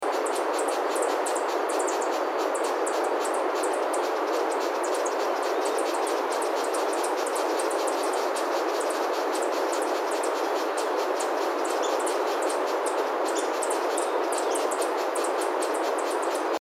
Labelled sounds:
Spotted Tanager (Ixothraupis punctata)
- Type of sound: call
- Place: Satipo road, Junin, Peru
- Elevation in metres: 1300
- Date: 2013-10-03 12:29
- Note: Two birds, one calling? Highpass 250Hz, volume up